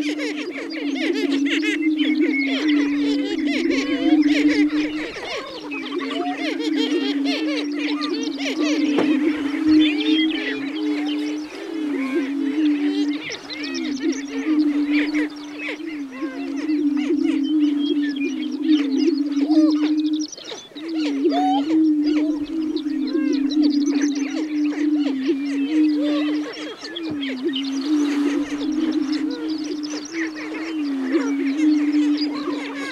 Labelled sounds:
Greater Prairie Chicken (Tympanuchus cupido)